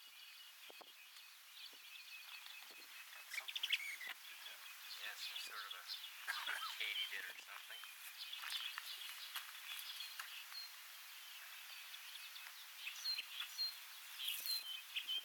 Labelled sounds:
Galapagos Flycatcher (Myiarchus magnirostris)